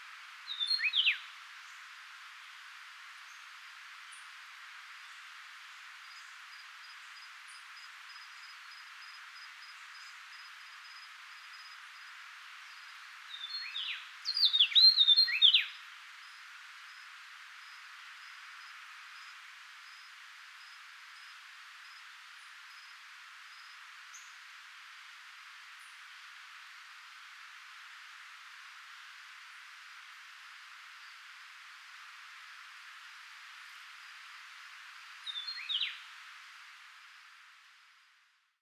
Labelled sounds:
Rufous-breasted Wren (Pheugopedius rutilus)
- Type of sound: song